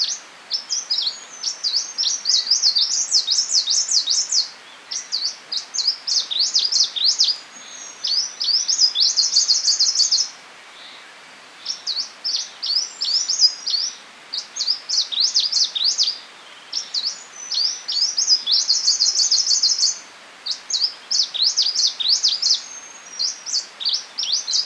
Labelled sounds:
Hartert's Leaf Warbler (Phylloscopus goodsoni)
- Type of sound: song